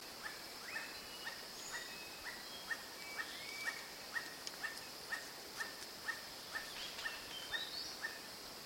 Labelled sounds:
Emerald Toucanet (Aulacorhynchus prasinus)
- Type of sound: song
- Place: El Gobiado., Nicaragua
- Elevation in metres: 1200
- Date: 2016-10-05 07:00